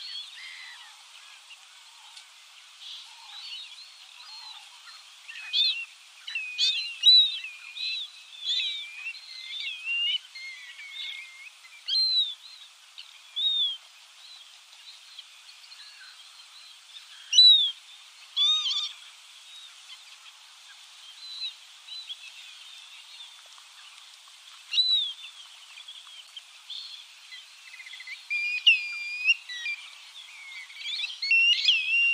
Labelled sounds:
Grey Plover (Pluvialis squatarola)